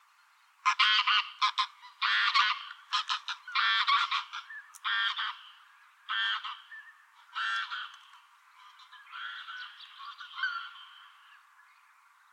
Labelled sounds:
Greylag Goose (Anser anser)
- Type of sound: call
- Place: De Blankaart, Diksmuide, West-Vlaanderen, Belgium
- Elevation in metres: 0
- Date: 2022-02-27 10:00
- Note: AUDACITY : Filtre Passe-haut 1 KHz à 46 dB / Réduction du bruit / Passage retiré d'un rush